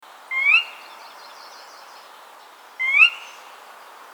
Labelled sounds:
Sora (Porzana carolina)
- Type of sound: song
- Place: Lafayette, Boulder, Colorado, United States
- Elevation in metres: 1600
- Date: 2014-05-05 09:36
- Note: One of the several Soras in the marsh at Greenlee Preserve, eastern Boulder County